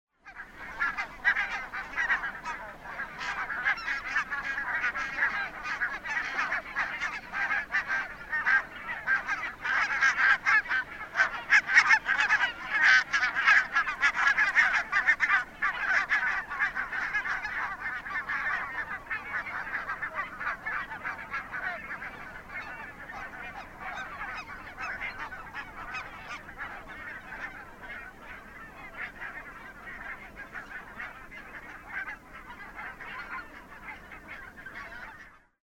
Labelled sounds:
Barnacle Goose (Branta leucopsis)
- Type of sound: call, flight call
- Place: Doelpolder, Doel, Oost-Vlaanderen, Belgium
- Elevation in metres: 0
- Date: 2021-01-03 08:30
- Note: Calls of a group in flight